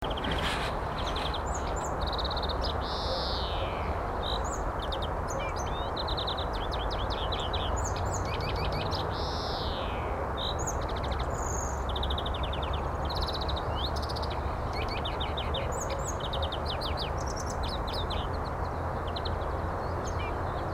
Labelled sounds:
European Greenfinch (Chloris chloris)
- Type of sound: song
- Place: Botanicheskiy sad (near Cheboksary), Gorod Cheboksary, Chuvashia Republic, Russian Federation
- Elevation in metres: 180
- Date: 2019-06-26 07:00